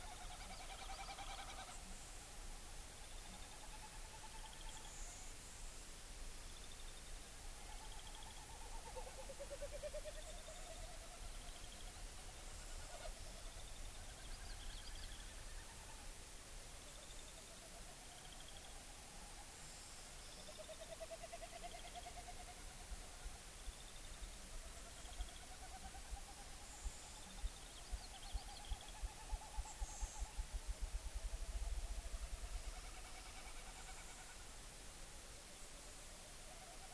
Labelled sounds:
Wilson's Snipe (Gallinago delicata)